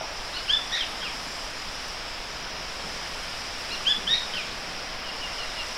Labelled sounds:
Rufous-breasted Spinetail (Synallaxis erythrothorax)